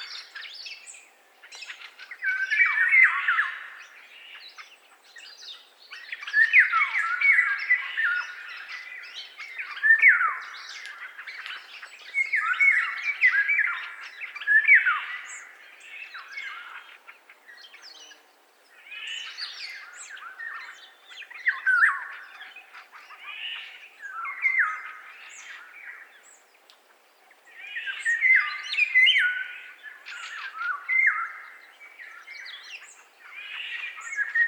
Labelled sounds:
Eurasian Golden Oriole (Oriolus oriolus)